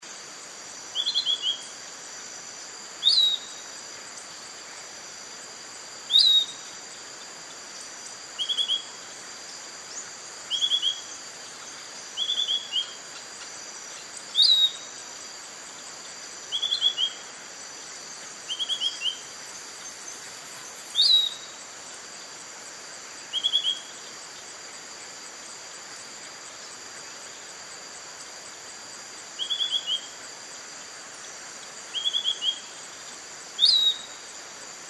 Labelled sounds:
Piratic Flycatcher (Legatus leucophaius)
- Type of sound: song
- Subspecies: leucophaius
- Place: Bosque Protector Colonso, Tena, Napo, Ecuador
- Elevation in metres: 800
- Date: 2011-11-01